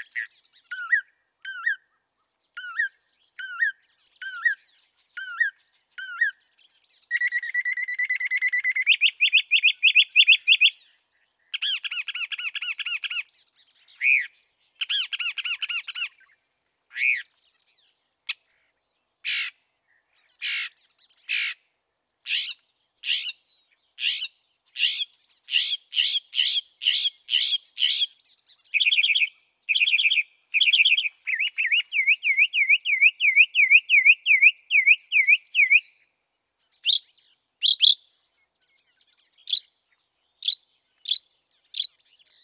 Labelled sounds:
Northern Mockingbird (Mimus polyglottos)